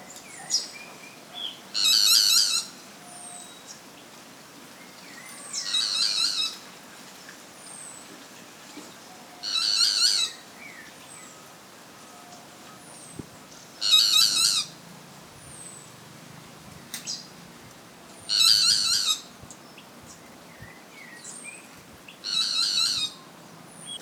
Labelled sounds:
Boat-billed Flycatcher (Megarynchus pitangua)
- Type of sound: song